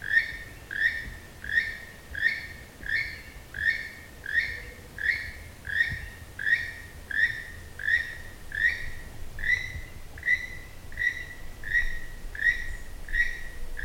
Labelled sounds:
Keel-billed Toucan (Ramphastos sulfuratus)
- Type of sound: song